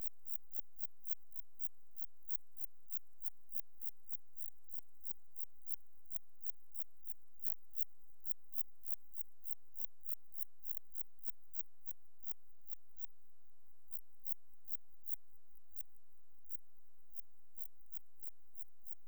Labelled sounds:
Metrioptera saussuriana
- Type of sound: calling song
- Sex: male
- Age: adult
- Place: Grand Est, Vosges, Hohneck, France
- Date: 2019-09-18 14:02